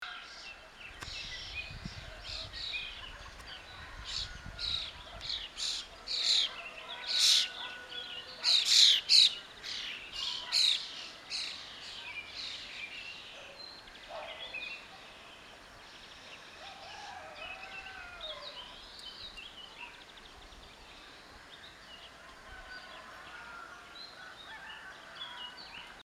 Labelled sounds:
Common Starling (Sturnus vulgaris)
- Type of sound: alarm call
- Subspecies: vulgaris
- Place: Toky, Pidvolochys'kyi district, Ternopil's'ka oblast, Ukraine
- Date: 2018-05-27 11:25